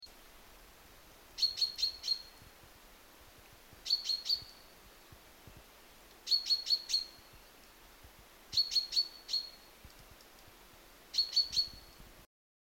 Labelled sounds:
Common Chaffinch (Fringilla coelebs)
- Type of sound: call
- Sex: male
- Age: adult
- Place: Sierra de las Nieves (zona Quejigales) Málaga, Andalucía, Spain
- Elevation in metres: 1400
- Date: 2010-02-14 09:30